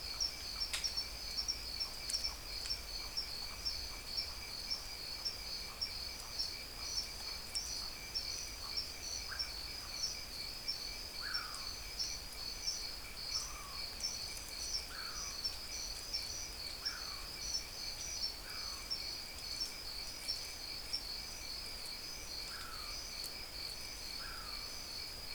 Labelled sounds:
Ocellated Poorwill (Nyctiphrynus ocellatus)
- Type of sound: song